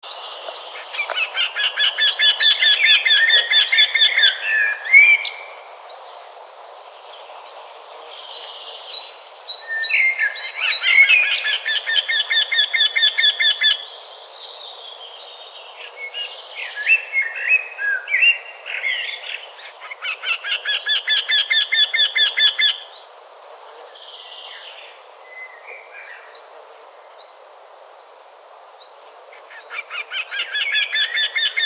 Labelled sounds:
Eurasian Wryneck (Jynx torquilla)
- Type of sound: song
- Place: Augsburg, Hugenotten Weg, Germany
- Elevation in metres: 491
- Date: 2012-04-23
- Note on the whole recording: Is it Falco subbuteo - bird was sitting in a appletree by a open area